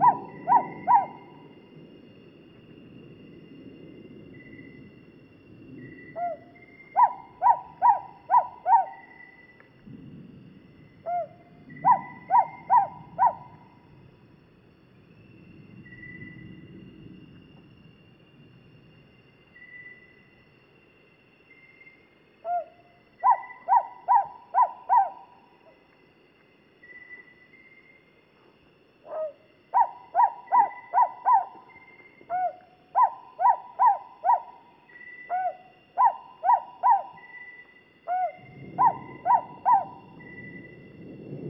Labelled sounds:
Luzon Hawk-Owl (Ninox philippensis)
- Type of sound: call